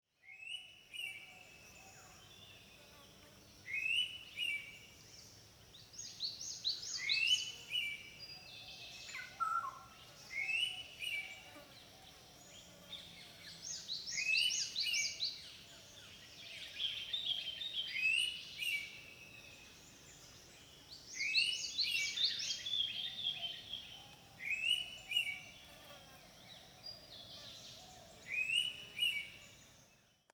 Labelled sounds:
Indian Pitta (Pitta brachyura)
- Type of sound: song
- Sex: male
- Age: adult
- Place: Karwapani-Asarori Fireline, Dehradun, Uttarakhand, India
- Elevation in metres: 650
- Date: 2023-06-10 07:36
- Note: Recording was subjected to noise reduction to reduce ow-frequency hum. Mallotus-Ardisia-Lantana undergrowth in primary Sal-dominant, moist deciduous forest. Bird was at ground level, 10-12m away. Clear, warm (22 degrees C)